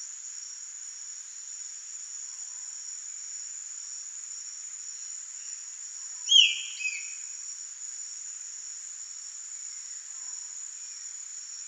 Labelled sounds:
Ringed Antpipit (Corythopis torquatus)
- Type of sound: song